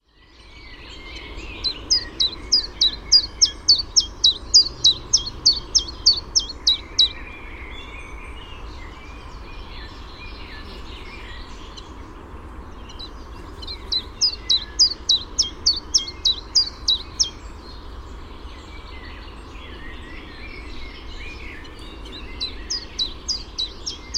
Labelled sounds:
Common Chiffchaff (Phylloscopus collybita)
- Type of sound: song
- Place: Jönköping, Jönköpings län, Sweden
- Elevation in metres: 140
- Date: 2014-05-17 11:30